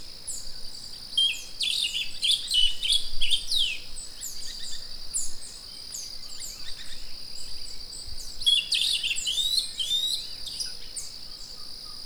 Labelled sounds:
Yellow-legged Thrush (Turdus flavipes)
- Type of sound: song
- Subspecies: flavipes
- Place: Brejal, Bananal, São Paulo, Brazil
- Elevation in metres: 1200
- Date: 2019-10-30 07:30